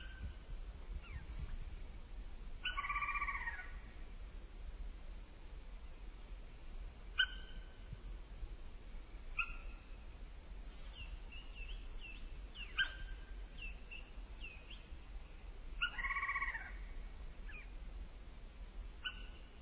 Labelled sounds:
Lineated Woodpecker (Dryocopus lineatus)
- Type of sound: call